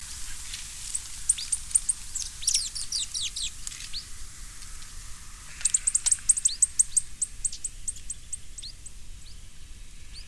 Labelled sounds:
Shrike-like Tanager (Neothraupis fasciata)
- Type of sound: ID certainty 100%. (Archiv. tape 371 side B track 23 seq. A)